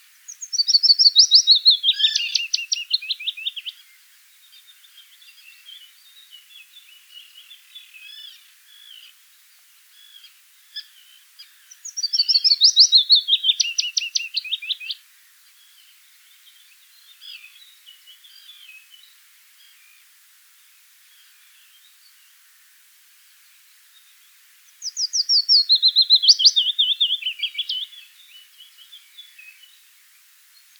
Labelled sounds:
Willow Warbler (Phylloscopus trochilus)
- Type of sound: song